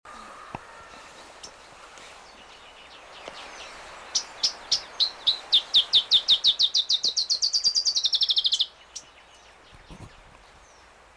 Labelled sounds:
Black-crested Warbler (Myiothlypis nigrocristata)
- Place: SFF Iguaque, Colombia
- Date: 2001-06-09